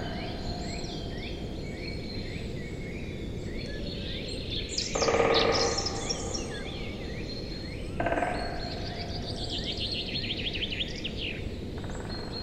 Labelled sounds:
Great Spotted Woodpecker (Dendrocopos major)
- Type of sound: drumming